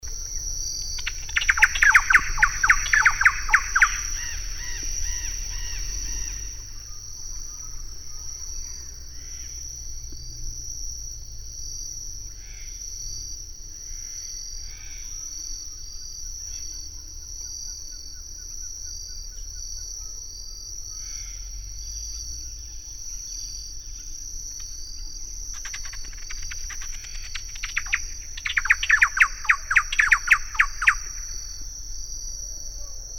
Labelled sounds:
Thrush-like Wren (Campylorhynchus turdinus)
- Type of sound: song
- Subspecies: unicolor
- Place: Aquidauana, MS. Fazenda Aguapé, Brazil
- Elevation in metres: 130
- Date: 2004-07-16 06:52
- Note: Rough pasture, with many low bacuri palms, beside gallery woodland along a 'bahia'